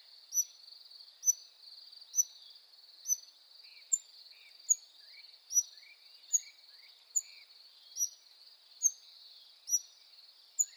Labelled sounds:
Blue-throated Mountaingem (Lampornis clemenciae)
- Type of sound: song